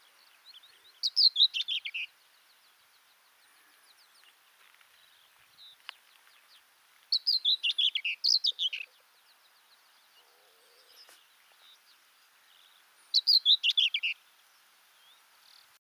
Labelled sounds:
Common Whitethroat (Curruca communis)
- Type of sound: song